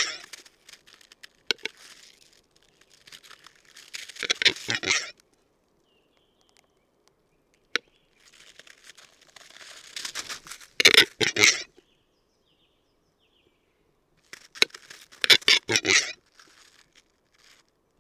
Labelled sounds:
Western Capercaillie (Tetrao urogallus)
- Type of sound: song